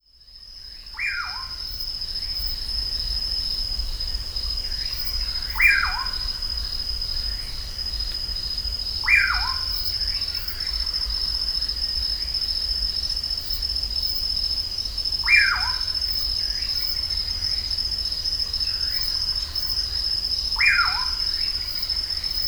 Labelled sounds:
Pauraque (Nyctidromus albicollis)
- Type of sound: song
- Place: Brasilia, Federal District, Brazil
- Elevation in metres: 950
- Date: 2023-09-22 21:02